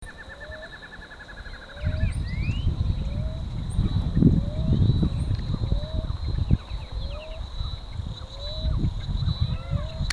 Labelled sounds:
Common Ground Dove (Columbina passerina)
- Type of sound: song
- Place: Laguna Villa Royal, Caserío La Paz, Honduras
- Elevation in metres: 1000
- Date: 2017-04-13 10:00